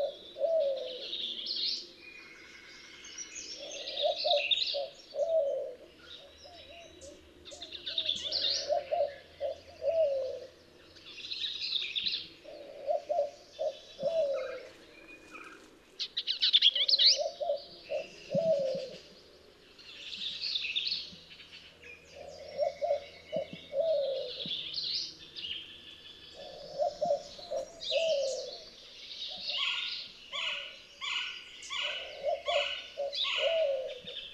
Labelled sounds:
White-winged Dove (Zenaida asiatica)
- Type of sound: song